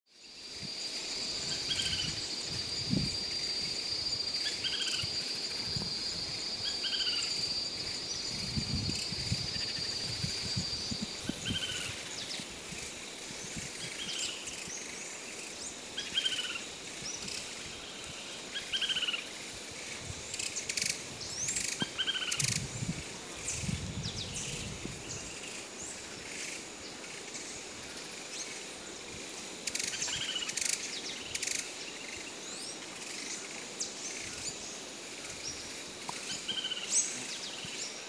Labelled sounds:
Dark-breasted Spinetail (Synallaxis albigularis)
- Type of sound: song
- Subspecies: albigularis
- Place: ACM Riberas del Zamora, Limón Indanza, Morona Santiago, Ecuador
- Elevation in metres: 650
- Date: 2014-01-22 15:00